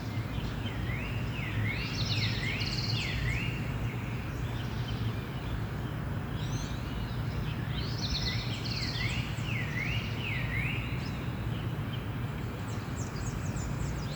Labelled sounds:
Rufous-bellied Thrush (Turdus rufiventris)
- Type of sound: song
- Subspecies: rufiventris
- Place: Jardim Icaraí, Niterói, Rio de Janeiro, Brazil
- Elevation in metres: 10
- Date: 2020-07-12 07:20